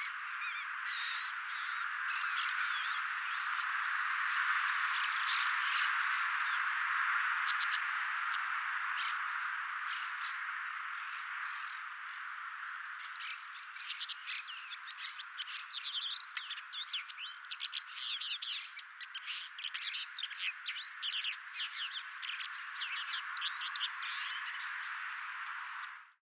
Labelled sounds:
White-banded Mockingbird (Mimus triurus)